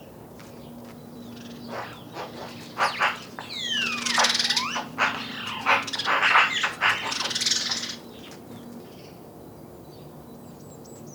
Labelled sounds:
Eurasian Magpie (Pica pica)
- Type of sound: song
- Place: Ida Gerhard, Netherlands
- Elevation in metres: 10
- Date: 2020-03-28 06:45